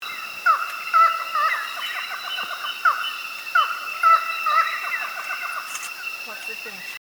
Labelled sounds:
Cryptic Forest Falcon (Micrastur mintoni)
- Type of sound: call
- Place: Cristalino Jungle Lodge-Torre 2, Alta Floresta, Mato Grosso, Brazil
- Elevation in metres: 280
- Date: 2018-08-04 05:30
- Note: About 200m away in terra firme. Same individual (possibly a duet?) as XC429397